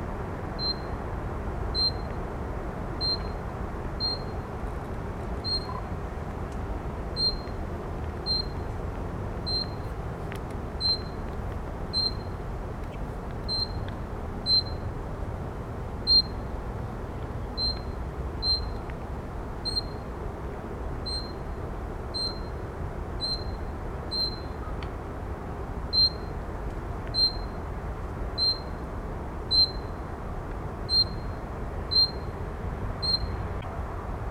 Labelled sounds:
Thrush Nightingale (Luscinia luscinia)
- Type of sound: alarm call